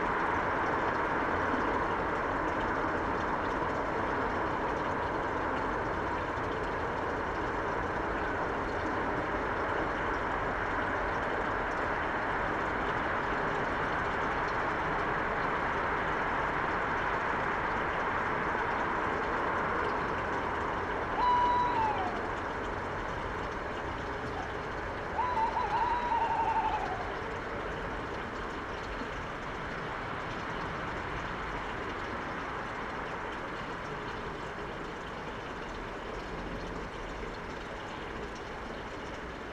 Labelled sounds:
Tawny Owl (Strix aluco)
- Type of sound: song